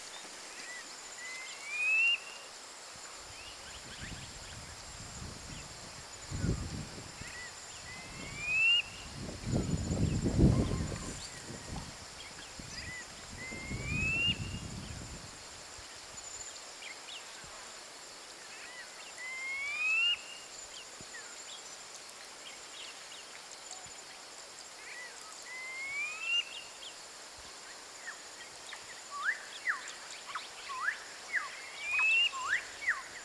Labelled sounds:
Brown Quail (Synoicus ypsilophorus)
- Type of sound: song
- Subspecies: raaltenii
- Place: Assalaino, Lautem, East Timor
- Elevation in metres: 480
- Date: 2013-04-14 17:30